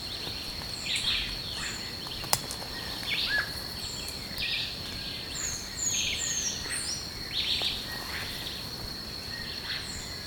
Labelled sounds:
Chestnut-headed Tanager (Thlypopsis pyrrhocoma)
- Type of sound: song